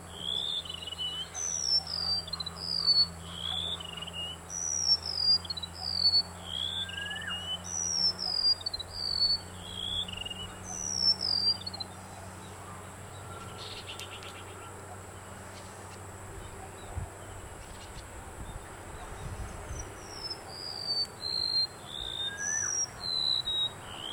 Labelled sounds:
Golden-bellied Gerygone (Gerygone sulphurea)
- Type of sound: song